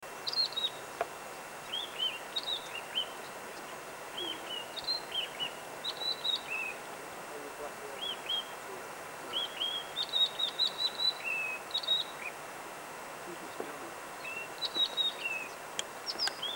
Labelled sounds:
White-browed Tit (Poecile superciliosus)
- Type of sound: song
- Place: Yushu Zangzuzizhizhou, Qinghai Sheng, China
- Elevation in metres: 3900
- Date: 2005-08-14 16:00